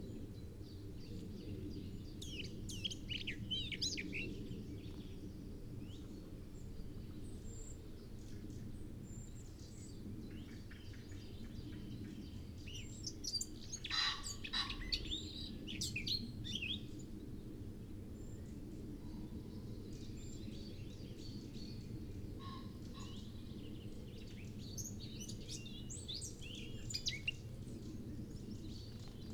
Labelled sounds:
Eurasian Blackcap (Sylvia atricapilla)
- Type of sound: song
- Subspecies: atricapilla
- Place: Ryedale District (near West Lutton), North Yorkshire, England, United Kingdom
- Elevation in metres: 100
- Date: 2022-04-20 06:26